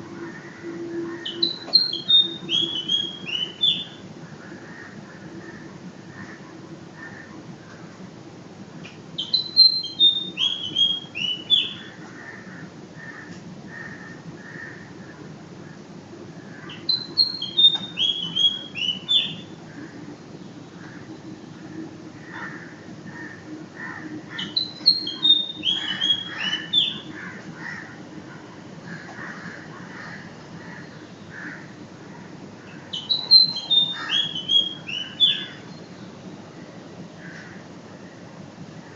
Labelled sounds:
White-spotted Fantail (Rhipidura albogularis)
- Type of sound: song